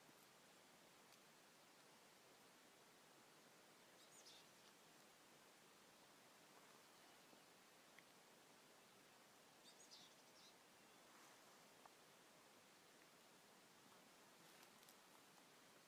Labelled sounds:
Mountain Chickadee (Poecile gambeli)